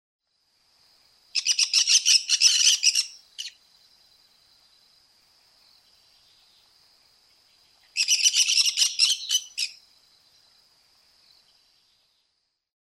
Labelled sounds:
Green-cheeked Parakeet (Pyrrhura molinae)
- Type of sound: call
- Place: Serrania de Acambuco, Tartagal, Salta, Argentina
- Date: 2005-03-23